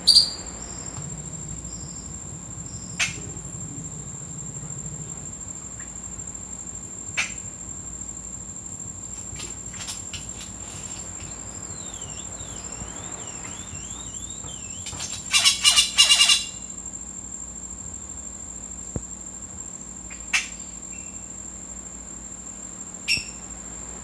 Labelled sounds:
Great-tailed Grackle (Quiscalus mexicanus)
- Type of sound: song